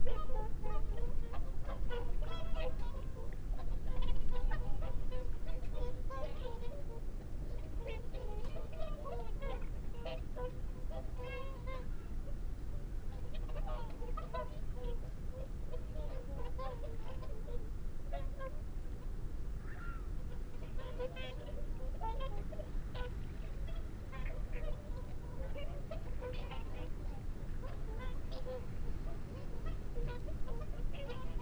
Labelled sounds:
Whooper Swan (Cygnus cygnus)